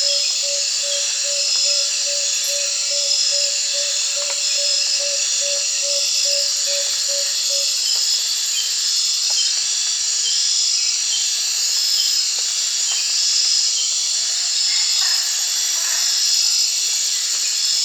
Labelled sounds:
Tawny-bellied Screech Owl (Megascops watsonii)
- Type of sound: song